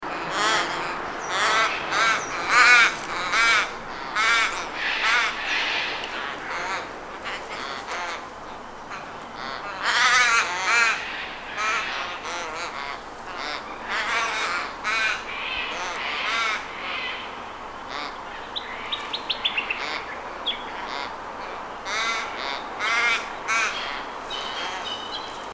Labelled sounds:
Little Raven (Corvus mellori)
- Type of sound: call
- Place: Yea Wetlands, Victoria, Australia
- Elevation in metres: 170
- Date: 2015-10-13 12:00